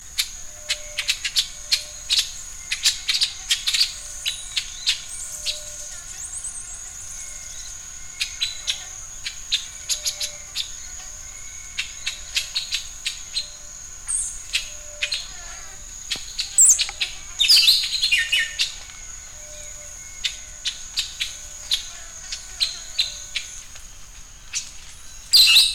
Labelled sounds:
Velvet-fronted Grackle (Lampropsar tanagrinus)
- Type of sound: call, song
- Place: Caño Colorado, Monagas, Venezuela
- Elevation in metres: 0
- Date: 1994-03-05
- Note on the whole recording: ID certainty 100%. (Archiv. tape 8 side A track 43 seq. A)